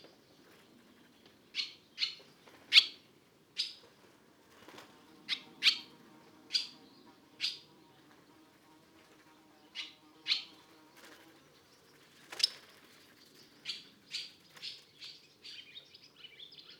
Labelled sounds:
Barn Swallow (Hirundo rustica)